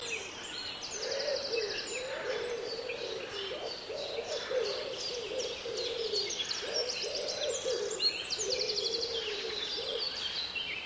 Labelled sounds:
Common Wood Pigeon (Columba palumbus)
- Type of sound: song
- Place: Winterswijk Ratum, Winterswijk, Gelderland, Netherlands
- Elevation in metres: 60
- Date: 2017-03-26 08:00